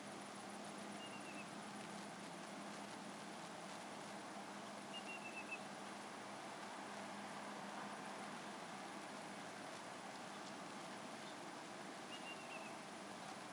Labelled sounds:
Eurasian Whimbrel (Numenius phaeopus)
- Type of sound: nocturnal flight call
- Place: Marki, powiat wołomiński, mazowieckie, Poland
- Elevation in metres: 80
- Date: 2022-08-31 00:00